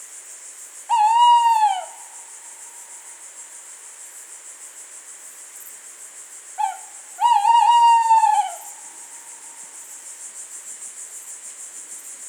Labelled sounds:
Tawny Owl (Strix aluco)